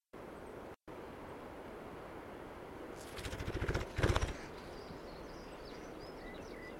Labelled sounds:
Hazel Grouse (Tetrastes bonasia)
- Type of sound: beating of wings
- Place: Kralicky Sneznik Mts., Eastern Bohemia, Czech Republic
- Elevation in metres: 800
- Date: 2010-04-04
- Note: Pair in a spruce young growth, male is beating of wings